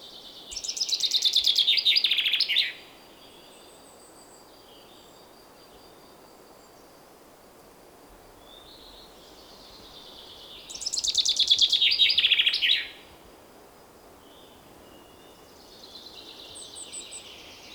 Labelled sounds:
Common Chaffinch (Fringilla coelebs)
- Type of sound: song